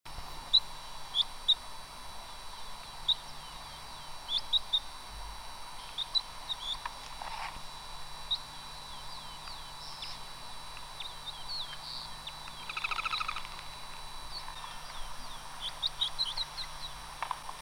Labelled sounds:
Creamy-rumped Miner (Geositta isabellina)
- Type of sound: call, contact calls whilst feeding
- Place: Argentina Lago Horcones, Argentina
- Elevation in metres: 2800